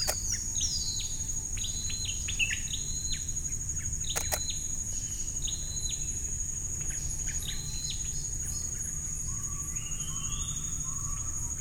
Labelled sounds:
Dark-necked Tailorbird (Orthotomus atrogularis)
- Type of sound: song